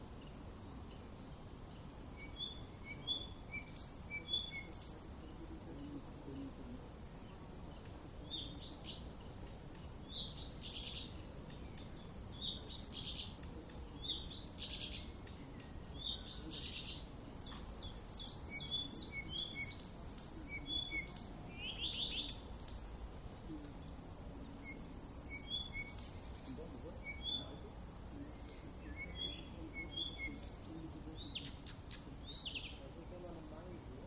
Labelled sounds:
Blyth's Reed Warbler (Acrocephalus dumetorum)
- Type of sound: call, song
- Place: Region Hannover (near Langenhagen), Niedersachsen, Germany
- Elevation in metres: 50
- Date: 2021-06-22 17:55
- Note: Tascam DR-05X – recording not modified. Habitat: Trees along small road with waste land